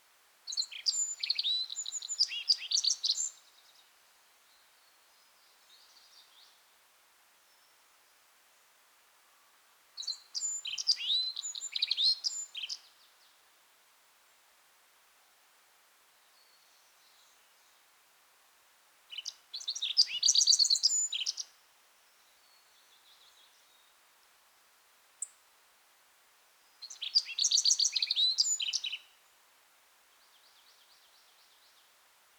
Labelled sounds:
Black-faced Bunting (Emberiza spodocephala)
- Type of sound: song